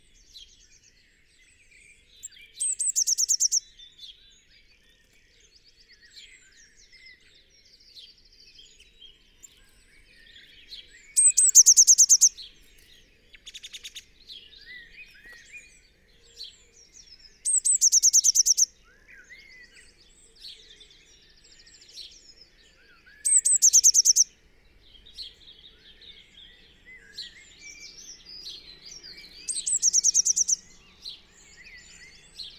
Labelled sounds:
Eurasian Blue Tit (Cyanistes caeruleus)
- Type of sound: song
- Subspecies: obscurus
- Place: Ryedale District (near Helperthorpe), North Yorkshire, England, United Kingdom
- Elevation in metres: 80
- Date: 2020-04-15 06:26